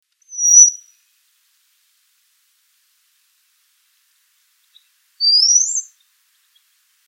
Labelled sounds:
Brown-headed Cowbird (Molothrus ater)
- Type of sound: call
- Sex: male
- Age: adult
- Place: Tualatin River NWR, Washington County, Oregon, United States
- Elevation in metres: 40
- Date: 2019-04-14 14:05